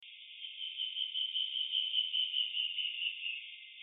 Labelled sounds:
Black-faced Antbird (Myrmoborus myotherinus)
- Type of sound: song
- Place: Ome Ecological Station, Purite River, Amazonas dep. 70 Km N of Leticia, Colombia
- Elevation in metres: 110
- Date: 2009-08-03 08:30